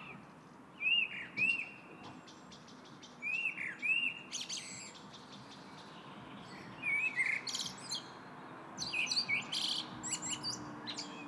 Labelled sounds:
Common Blackbird (Turdus merula)
- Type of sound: song